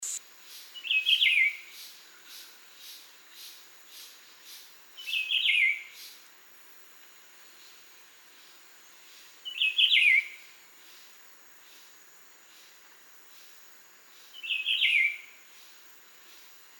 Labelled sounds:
Rufous-browed Peppershrike (Cyclarhis gujanensis)
- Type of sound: song
- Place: RPPN Frei Caneca, Jaqueira, Pernambuco, Brazil
- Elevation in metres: 400
- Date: 2004-03-22 15:52